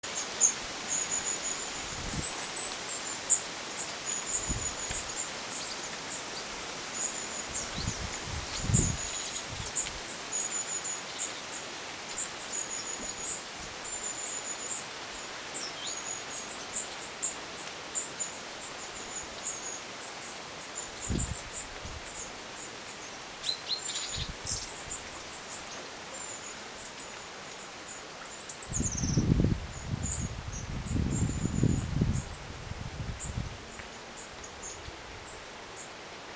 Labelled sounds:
Long-tailed Tit (Aegithalos caudatus)
- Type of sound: call
- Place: Kharabalinskiy rayon, Astrakhanskaya oblast', Russian Federation
- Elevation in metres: -20
- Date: 2016-10-15 06:30